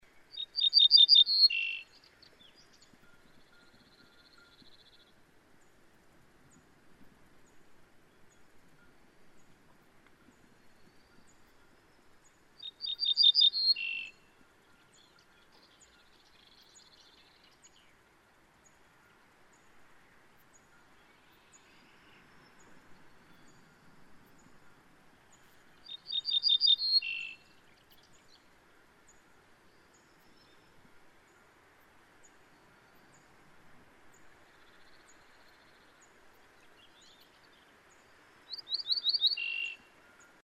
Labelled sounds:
Ortolan Bunting (Emberiza hortulana)
- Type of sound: song
- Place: Castellfollit del Boix, Spain
- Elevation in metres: 700
- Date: 2010-06-22 15:06